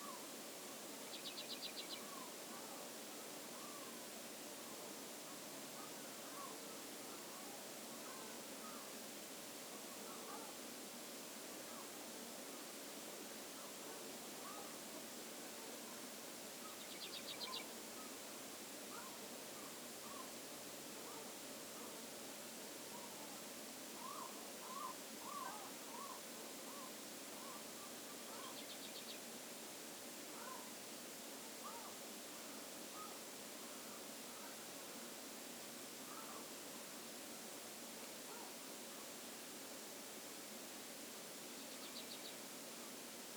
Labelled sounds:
Lesser Whitethroat (Curruca curruca)
- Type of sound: song
- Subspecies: curruca
- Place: Knott End-on-Sea, Fylde, Lancashire, England, United Kingdom
- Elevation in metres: 0
- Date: 2021-04-30 03:59